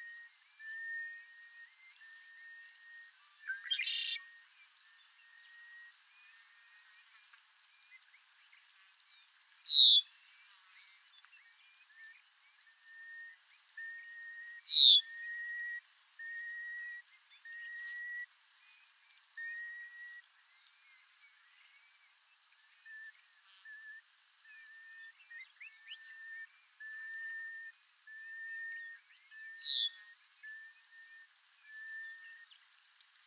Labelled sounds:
Red-winged Blackbird (Agelaius phoeniceus)